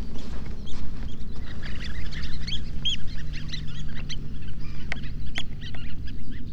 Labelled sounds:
Sanderling (Calidris alba)
- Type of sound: call
- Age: adult
- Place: Tacumshin Lake (East End), County Wexford, Ireland
- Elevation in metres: 0
- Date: 2023-05-27 09:00